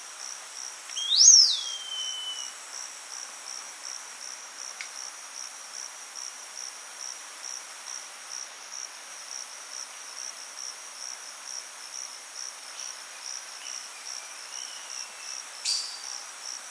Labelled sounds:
Red-capped Manakin (Ceratopipra mentalis)
- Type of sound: call